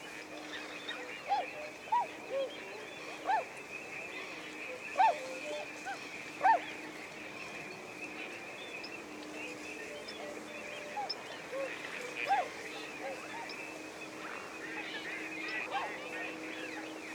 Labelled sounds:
Tundra Swan (Cygnus columbianus)
- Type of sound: call